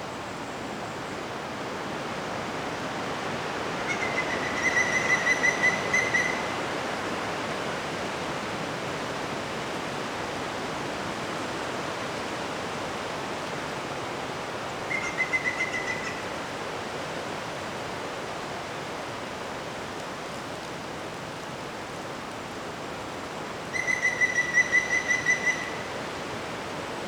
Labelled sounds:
Levaillant's Woodpecker (Picus vaillantii)
- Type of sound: song